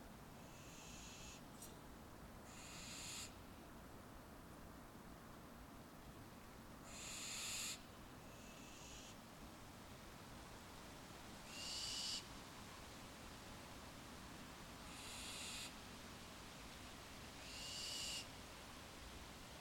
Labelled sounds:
Western Barn Owl (Tyto alba)
- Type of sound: begging call